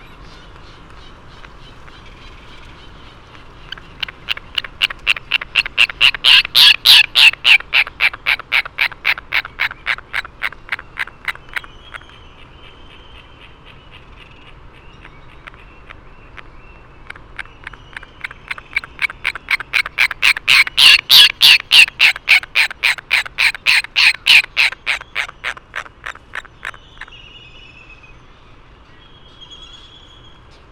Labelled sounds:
White Tern (Gygis alba)
- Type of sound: call